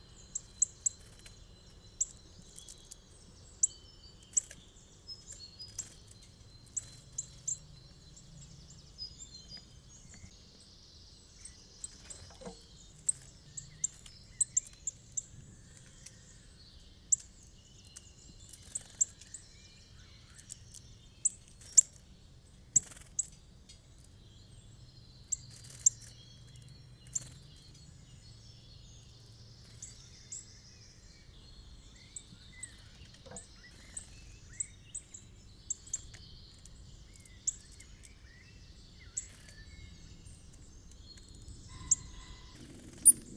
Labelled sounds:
Eurasian Nuthatch (Sitta europaea)
- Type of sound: call
- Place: Raizeux, Yvelines, Île-de-France, France
- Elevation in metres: 130
- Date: 2020-03-16 10:00